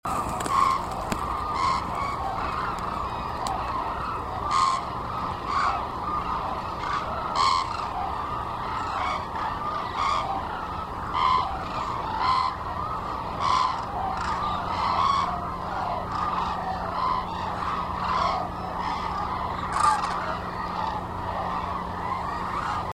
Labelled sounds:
Hooded Crane (Grus monacha)
- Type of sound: call, flight call
- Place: Arasaki Crane Center, Kagoshima Prefecture, Japan
- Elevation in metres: 0
- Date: 2015-01-16 09:30
- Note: Calling in the fields and then a group flying over